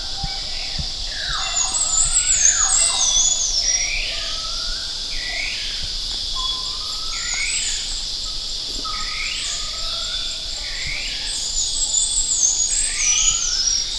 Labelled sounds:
Numfor Leaf Warbler (Phylloscopus maforensis)
- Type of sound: song
- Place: Numfor island Indonesia, Indonesia
- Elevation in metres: 80
- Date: 2017-10-06 10:00